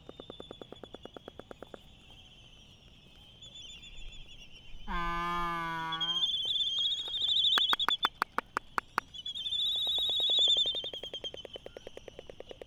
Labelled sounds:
Laysan Albatross (Phoebastria immutabilis)
- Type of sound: call